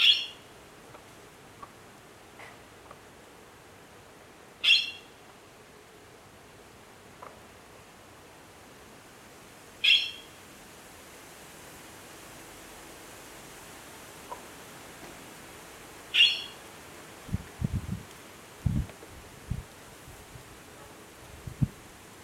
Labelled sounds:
Palawan Peacock-Pheasant (Polyplectron napoleonis)
- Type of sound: call